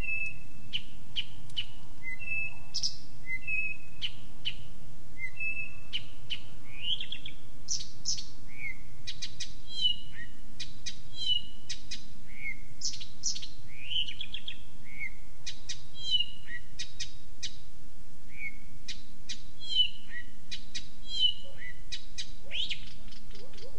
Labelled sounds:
Blyth's Reed Warbler (Acrocephalus dumetorum)
- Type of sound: song